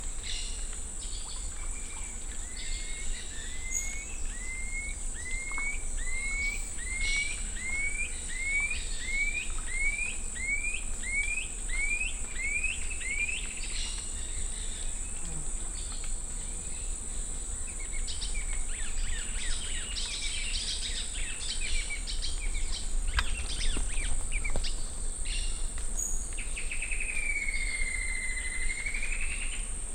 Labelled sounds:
Grey Antwren (Myrmotherula menetriesii)
- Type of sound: song
- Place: Area Protegida y Reserva Natural Aquicuana, Bolivia
- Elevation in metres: 140
- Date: 2021-08-18 09:52